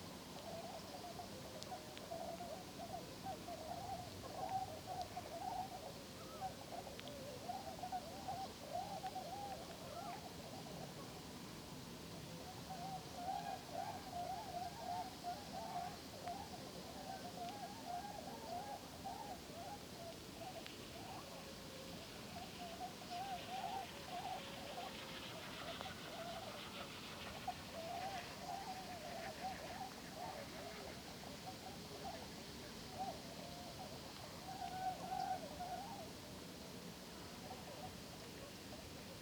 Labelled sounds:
Tundra Swan (Cygnus columbianus)
- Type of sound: song